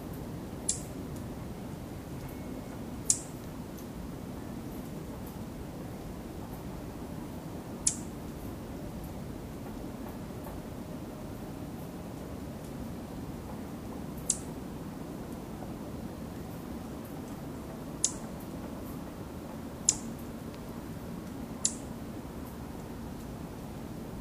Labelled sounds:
Asian Stubtail (Urosphena squameiceps)
- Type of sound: call